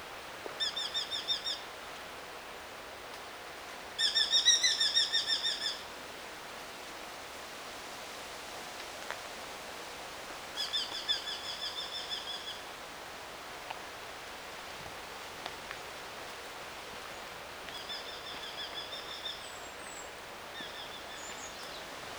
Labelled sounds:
Eurasian Hobby (Falco subbuteo)
- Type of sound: alarm call, flight call
- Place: Tour du Valat, France
- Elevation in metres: 0
- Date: 2023-08-30 10:00